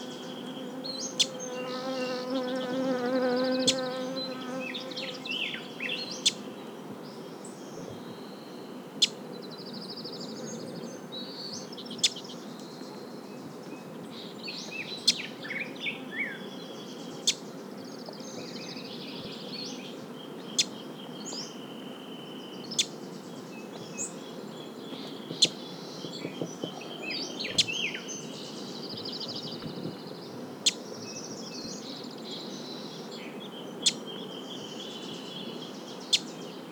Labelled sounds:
Wilson's Warbler (Cardellina pusilla)